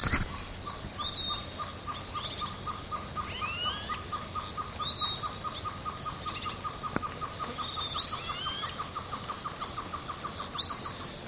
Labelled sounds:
Great Antshrike (Taraba major)
- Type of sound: song, annoying cricket
- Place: Orellana, Ecuador
- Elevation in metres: 280
- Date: 2014-12-05 06:30